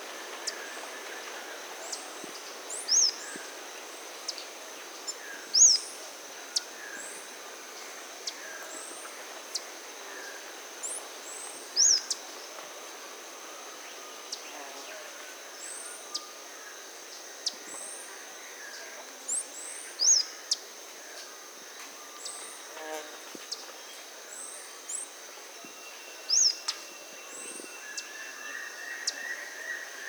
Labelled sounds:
White-fronted Tyrannulet (Phyllomyias zeledoni)
- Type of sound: call